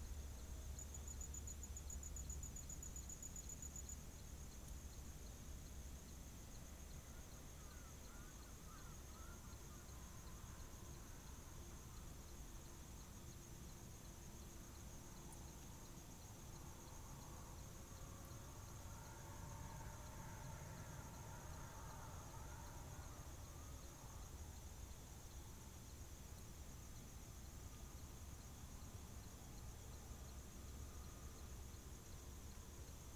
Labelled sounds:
Giant Snipe (Gallinago undulata)